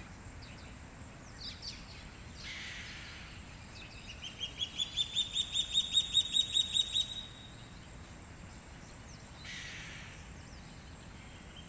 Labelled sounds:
Gabar Goshawk (Micronisus gabar)
- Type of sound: call